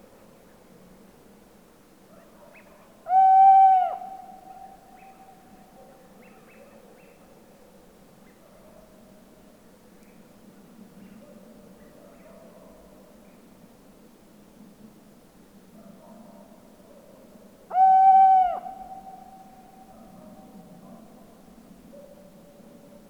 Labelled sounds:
Tawny Owl (Strix aluco)
- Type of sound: call